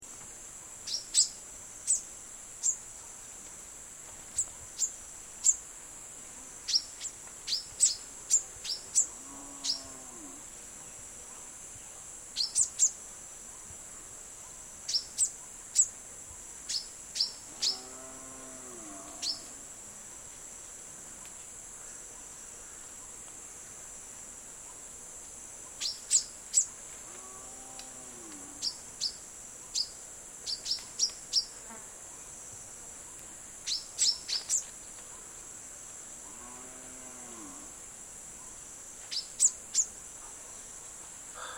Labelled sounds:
Metallic-winged Sunbird (Aethopyga pulcherrima)
- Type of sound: call
- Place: Mindanao; Zamboanga, Pasonanca Watershed Reserve, Cabonegro, Philippines
- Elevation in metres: 650
- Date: 2009-12-09
- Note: Previously published on AVoCet as AV10875. Certainty: 100%. ID determined by: seen. GPS: estimate from Google Earth